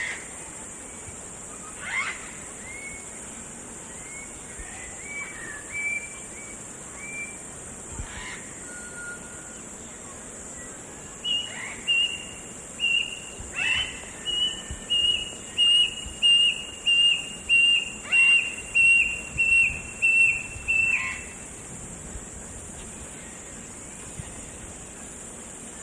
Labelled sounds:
Brush Cuckoo (Cacomantis variolosus)
- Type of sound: song